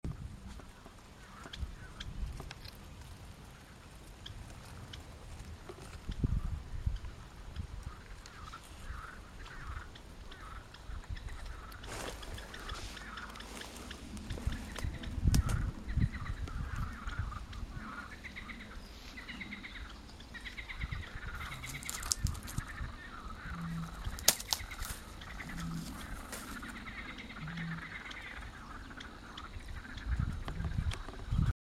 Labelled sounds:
Eurasian Bittern (Botaurus stellaris)
- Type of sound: song
- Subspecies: stellaris
- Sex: male
- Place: Toky, Pidvolochys'kyi district, Ternopil's'ka oblast, Ukraine
- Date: 2014-04-22